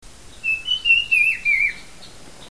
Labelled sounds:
Sikkim Wedge-billed Babbler (Stachyris humei)
- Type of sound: song
- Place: Eaglenest Wildlife Sanctuary, Arunachal Pradesh, India
- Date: 2006-04-11